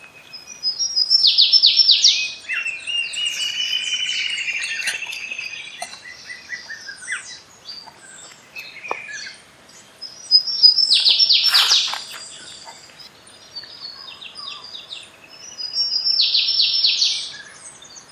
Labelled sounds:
Flavescent Warbler (Myiothlypis flaveola)
- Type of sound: song
- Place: Taquaral de Goiás, Taquaral de Goiás, Goiás, Brazil
- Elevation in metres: 750
- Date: 2022-01-05 9:42